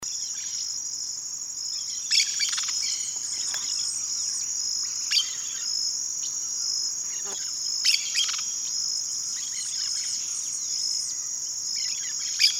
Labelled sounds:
Yellow-chevroned Parakeet (Brotogeris chiriri)
- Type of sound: call
- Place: Barreira do Campo, PA, Brazil
- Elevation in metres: 170
- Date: 2002-01-27 07:13
- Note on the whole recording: Gallery forest in cerrado - natural sounds of birds perched c.100m away